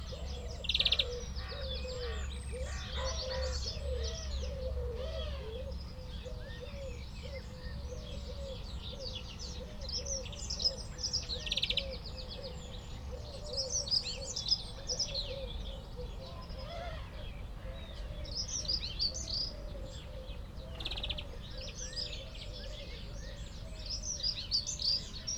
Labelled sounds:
European Greenfinch (Chloris chloris)
- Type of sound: call
- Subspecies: harrisoni
- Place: Ryedale District (near Helperthorpe), North Yorkshire, England, United Kingdom
- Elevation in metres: 80
- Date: 2019-03-26 05:57
- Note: Greenfinch call ... not filtered ... SASS ... background noise ... taken from extended recordng